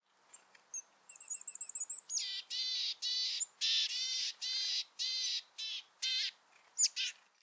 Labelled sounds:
Willow Tit (Poecile montanus)
- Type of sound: alarm call, call
- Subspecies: borealis
- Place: Minde, Bergen, Vestland, Norway
- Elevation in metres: 90
- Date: 2021-11-28 14:40